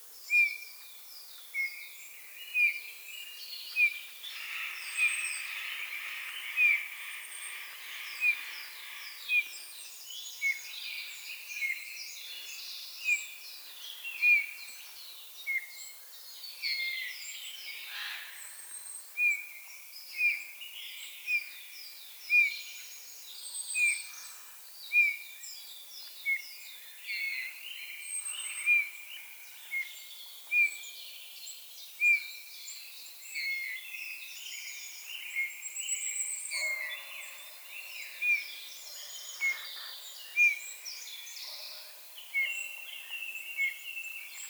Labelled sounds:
Eurasian Bullfinch (Pyrrhula pyrrhula)